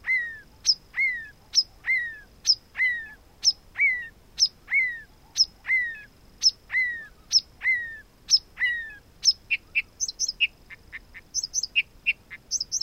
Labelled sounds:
Blyth's Reed Warbler (Acrocephalus dumetorum)
- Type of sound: song